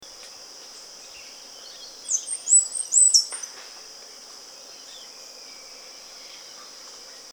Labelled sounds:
Orange-billed Sparrow (Arremon aurantiirostris)
- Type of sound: song
- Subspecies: saturatus
- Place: south of Santa María Jacatepec, Oaxaca, Mexico
- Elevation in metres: 80
- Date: 2015-04-01 07:49